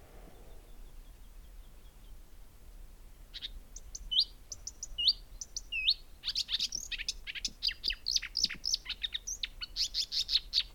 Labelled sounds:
Marsh Warbler (Acrocephalus palustris)
- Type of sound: song